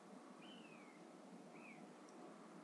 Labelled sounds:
Eurasian Jay (Garrulus glandarius)
- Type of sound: call
- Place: Bobingen / Schwettinger -in Bayern, Germany
- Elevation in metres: 516
- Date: 2020-11-06